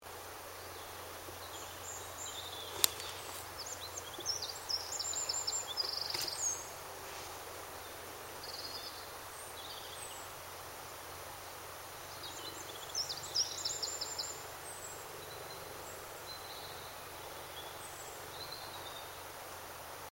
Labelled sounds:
Eurasian Wren (Troglodytes troglodytes)
- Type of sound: Rougegorge familier, song
- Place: La Teste-de-Buch, Gironde, Aquitaine, France
- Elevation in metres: 40